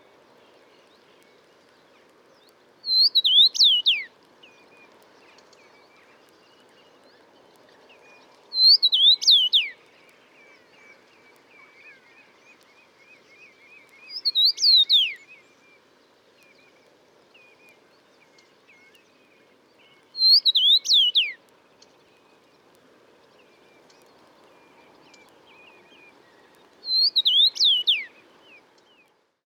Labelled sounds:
Common Rosefinch (Carpodacus erythrinus)
- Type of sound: song